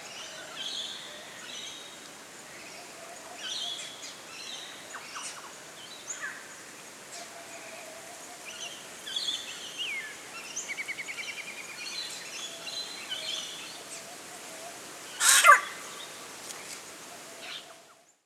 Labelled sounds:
Green Oriole (Oriolus flavocinctus)
- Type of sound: call